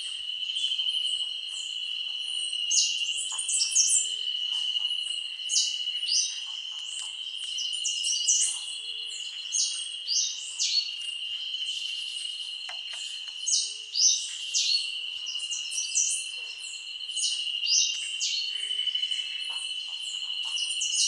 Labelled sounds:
White-lored Warbler (Myiothlypis conspicillata)
- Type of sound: song